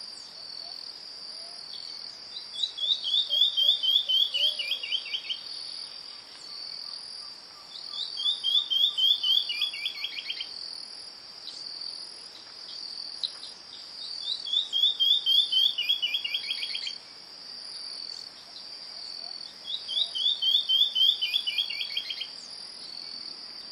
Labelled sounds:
Dusky Leaftosser (Sclerurus obscurior)